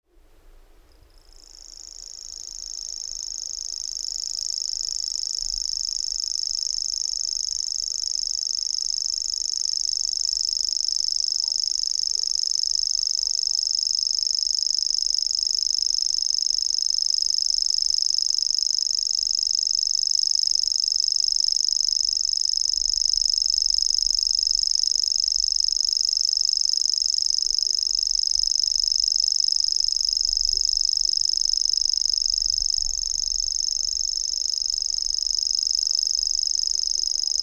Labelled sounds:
Common Grasshopper Warbler (Locustella naevia)
- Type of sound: song
- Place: Gmina Dzierzgowo (near Szemplino Czarne), nidzicki, warmińsko-mazurskie, Poland
- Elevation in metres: 140
- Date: 2018-06-25 23:30